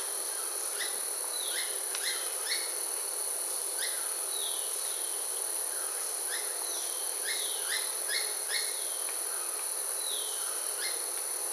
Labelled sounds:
Buff-throated Tody-Tyrant (Hemitriccus rufigularis)
- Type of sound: call
- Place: Napo: V.Sumaco: 1 km S "Wild Sumaco Lodge", Ecuador
- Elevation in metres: 1500
- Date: 2017-10-12 07:15